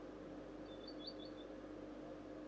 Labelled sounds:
Green Sandpiper (Tringa ochropus)
- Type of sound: nocturnal flight call
- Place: Plaça Vila VNG - Catalunya, Spain
- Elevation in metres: 20
- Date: 2020-03-28 03:25